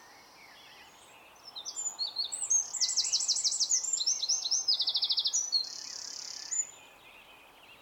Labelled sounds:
Eurasian Wren (Troglodytes troglodytes)
- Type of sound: song
- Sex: male
- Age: adult
- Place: La Chaussée-Tirancourt, Somme, Hauts-de-France, France
- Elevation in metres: 20
- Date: 2020-05-30 21:48